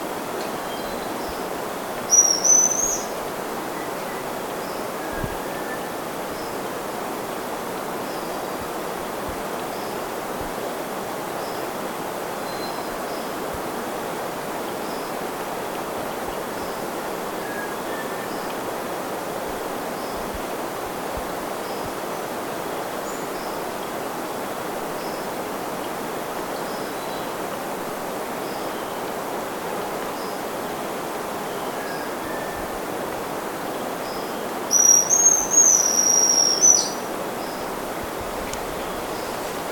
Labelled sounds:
Bronze-olive Pygmy Tyrant (Pseudotriccus pelzelni)
- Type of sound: song
- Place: El Incienso, Peru
- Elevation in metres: 2000
- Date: 2016-10-07 08:30